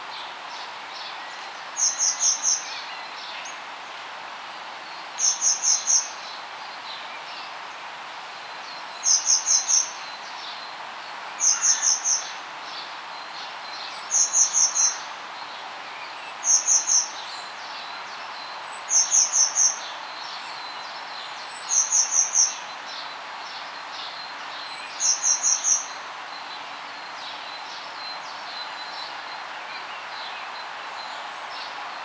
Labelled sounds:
Eurasian Blue Tit (Cyanistes caeruleus)
- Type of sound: song